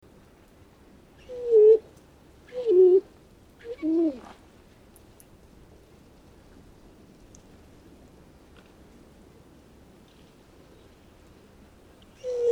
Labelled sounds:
Lesser Roadrunner (Geococcyx velox)
- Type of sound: song
- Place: Volcan Fuego, Jalisco, Mexico
- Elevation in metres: 1500
- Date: 2015-05-29 14:30
- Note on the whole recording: song in response to playback from a bird perched about 2m off the ground in scrub along a road through dense thornscrub